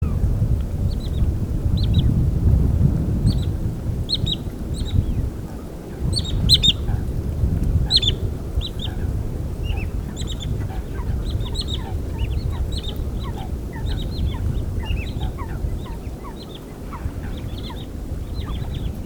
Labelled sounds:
Wood Sandpiper (Tringa glareola)
- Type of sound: call
- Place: Sibirtsevo, Chernigovskiy rayon, Primorskiy kray, Russian Federation
- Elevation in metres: 70
- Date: 2015-05-04 06:00